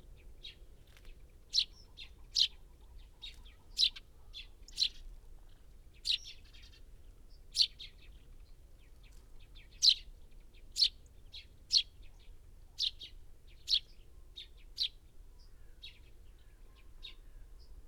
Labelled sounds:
Eurasian Tree Sparrow (Passer montanus)
- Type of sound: call